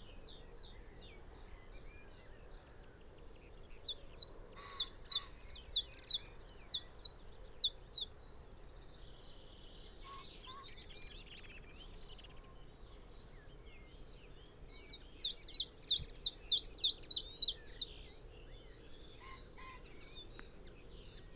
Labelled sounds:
Common Chiffchaff (Phylloscopus collybita)
- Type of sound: song